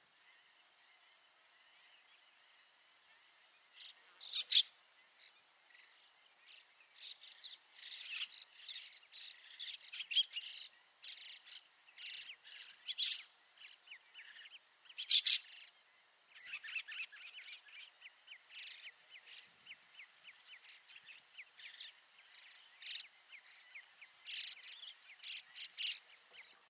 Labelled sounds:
Daurian Starling (Agropsar sturninus)